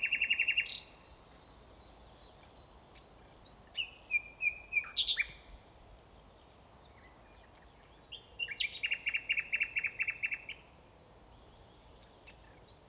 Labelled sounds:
Common Nightingale (Luscinia megarhynchos)
- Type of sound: song